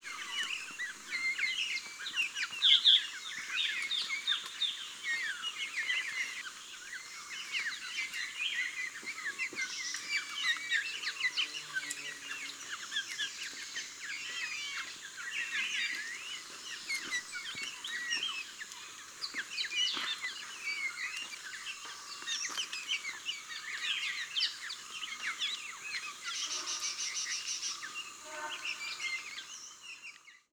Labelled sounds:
White-cheeked Laughingthrush (Pterorhinus vassali)
- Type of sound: call
- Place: Deo Nui San, Vietnam
- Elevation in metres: 1000
- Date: 2013-01-04 06:52